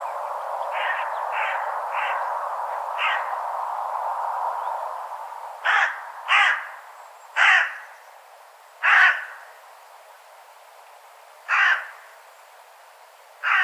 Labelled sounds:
Carrion Crow (Corvus corone)
- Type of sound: call
- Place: Neuburg-Schrobenhausen (near Neuburg), Oberbayern, Bayern, Germany
- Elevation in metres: 380
- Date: 2015-03-21 12:00
- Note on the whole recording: - at rim of mixed forest in an 'snag-tree area'-- sound was trapped! ..."Vielen Dank an Maximilian R.!! -der meinen recorder Vorort Brachte"